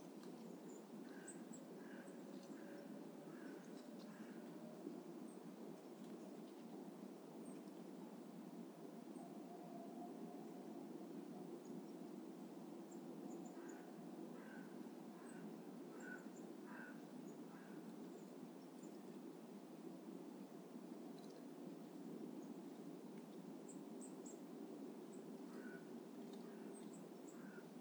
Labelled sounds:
Marsh Tit (Poecile palustris)
- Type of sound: call